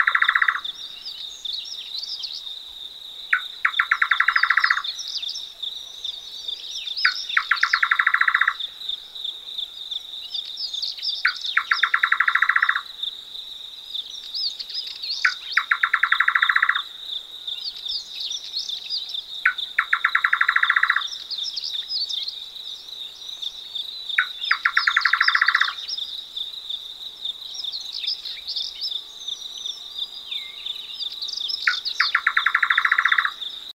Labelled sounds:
Madagascar Nightjar (Caprimulgus madagascariensis)
- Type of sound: song